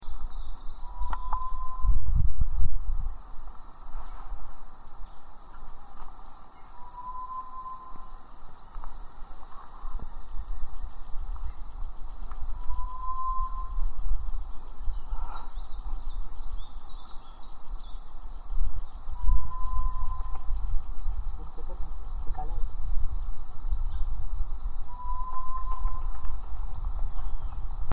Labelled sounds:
Hill Partridge (Arborophila torqueola)
- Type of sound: call
- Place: vinayak near pangot uttrakand, India
- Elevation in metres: 2300
- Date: 2016-04-08 12:00